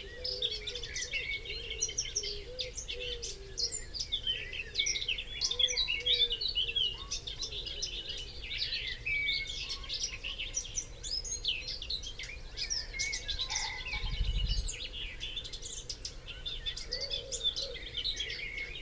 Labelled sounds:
Garden Warbler (Sylvia borin)
- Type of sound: song